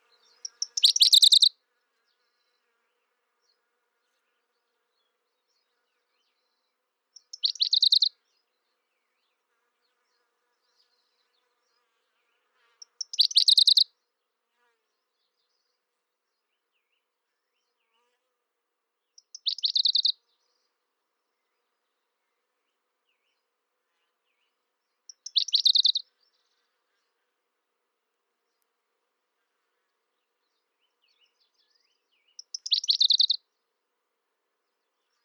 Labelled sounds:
Yellow-streaked Warbler (Phylloscopus armandii)
- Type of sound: song